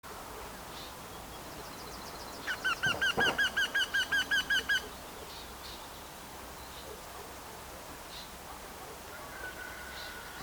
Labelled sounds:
Eurasian Wryneck (Jynx torquilla)
- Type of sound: song
- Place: Sin'yaly, Cheboksarskiy Rayon, Chuvashia Republic, Russian Federation
- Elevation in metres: 140
- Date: 2023-06-23 15:00